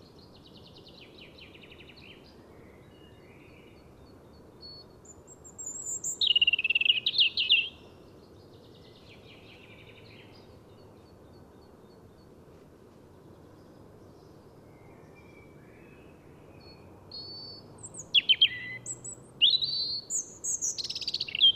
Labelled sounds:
European Robin (Erithacus rubecula)
- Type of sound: song